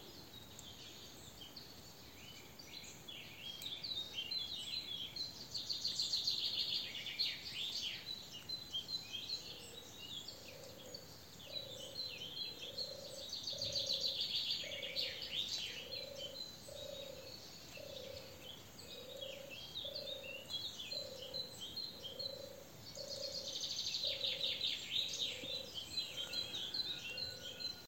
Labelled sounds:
Common Chaffinch (Fringilla coelebs)
- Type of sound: song